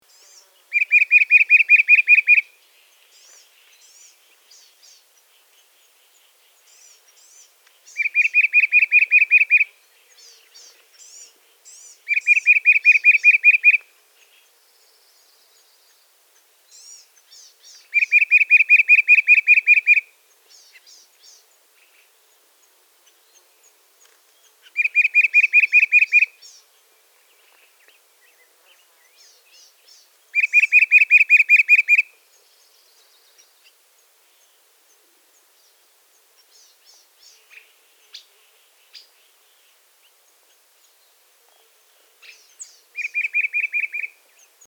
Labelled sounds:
Black-crested Titmouse (Baeolophus atricristatus)
- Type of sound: song
- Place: Laguna Meadows Trail, Big Bend National Park, Brewster Co., Texas, United States
- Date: 2009-05-18 09:00